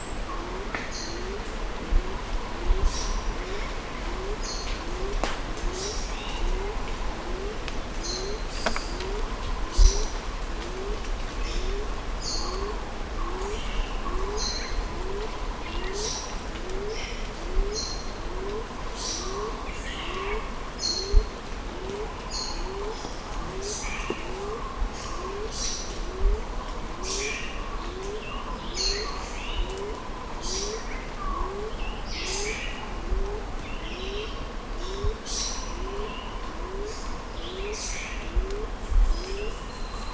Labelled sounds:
Grey-fronted Quail-Dove (Geotrygon caniceps)
- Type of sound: song